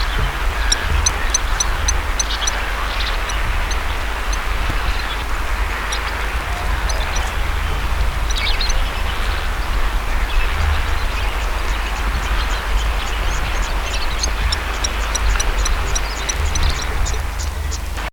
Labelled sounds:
Blacksmith Lapwing (Vanellus armatus)
- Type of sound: call